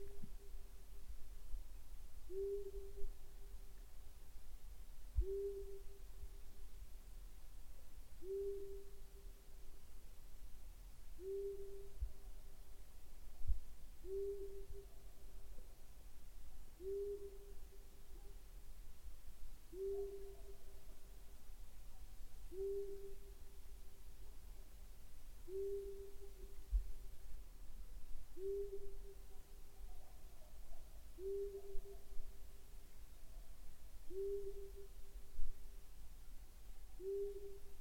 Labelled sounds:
Long-eared Owl (Asio otus)
- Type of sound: song
- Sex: male
- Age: adult
- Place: Puszcza Bydgoska, Nadleśnictwo Gniewkowo, Poland
- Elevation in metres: 90
- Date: 2023-04-16 04:30